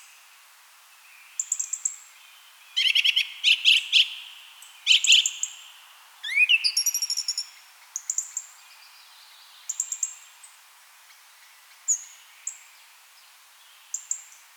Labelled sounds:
Song Thrush (Turdus philomelos)
- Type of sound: song